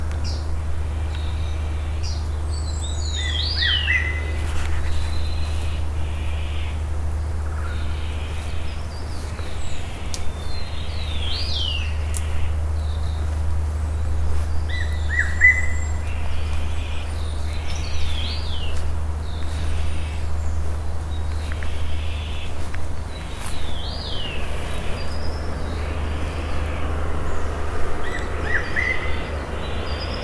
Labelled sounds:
Dark Hawk-Cuckoo (Hierococcyx bocki)
- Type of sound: song
- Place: Timpohan Gate Mt Kinabalu, Malaysia
- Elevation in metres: 1866
- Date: 2019-04-01 06:30